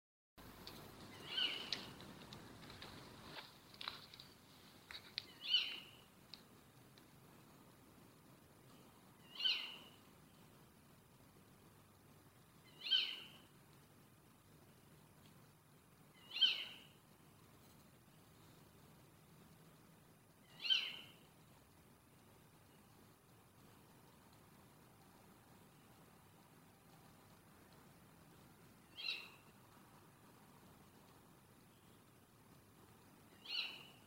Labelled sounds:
Tawny Owl (Strix aluco)
- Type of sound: call
- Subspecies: sylvatica
- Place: Norwich, Norfolk, England, United Kingdom
- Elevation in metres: 10
- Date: 2015-09-01 23:00